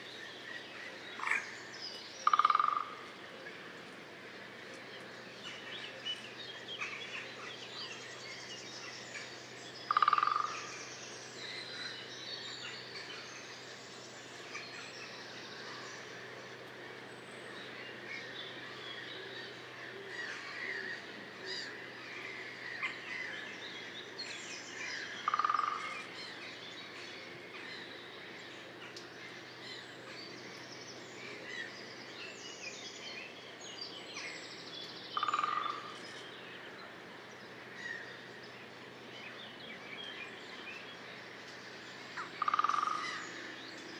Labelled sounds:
Great Spotted Woodpecker (Dendrocopos major)
- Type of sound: drumming
- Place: Bernissart, Hainaut, Wallonie, Belgium
- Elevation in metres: 20
- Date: 2021-05-20 09:28